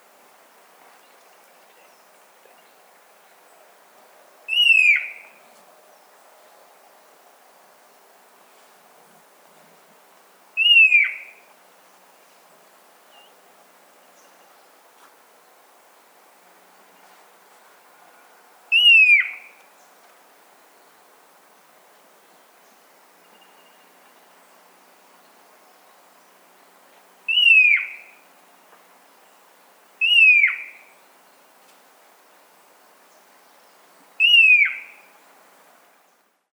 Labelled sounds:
Ocellated Tapaculo (Acropternis orthonyx)
- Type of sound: call